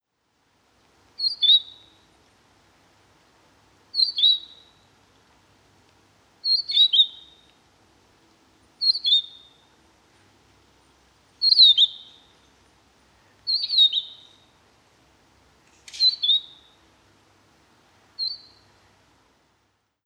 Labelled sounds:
Pine Grosbeak (Pinicola enucleator)
- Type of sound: call
- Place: Bådahällan, Umeå Municipality, Västerbotten County, Sweden
- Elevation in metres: 0
- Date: 2023-02-03 08:30